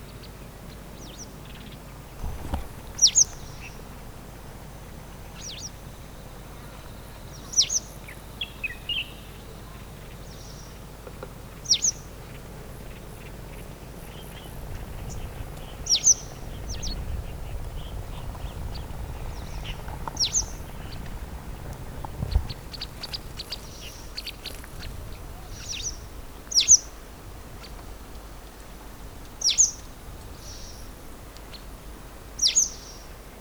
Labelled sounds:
White Wagtail (Motacilla alba)
- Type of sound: call